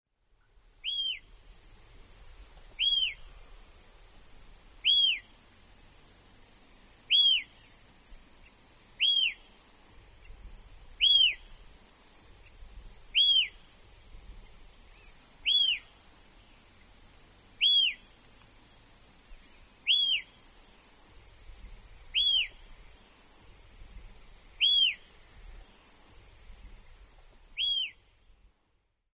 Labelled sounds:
Chilean Elaenia (Elaenia chilensis)
- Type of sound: song
- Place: Below Farellones-Curve 30, Chile
- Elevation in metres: 2200
- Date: 2008-01-19 06:00